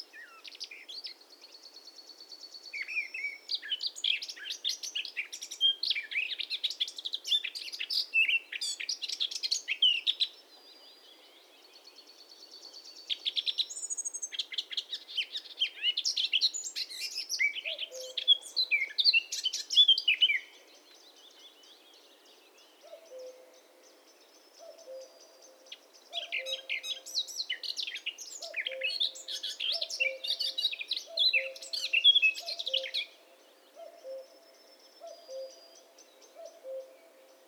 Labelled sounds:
Eurasian Blackcap (Sylvia atricapilla)
- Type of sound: song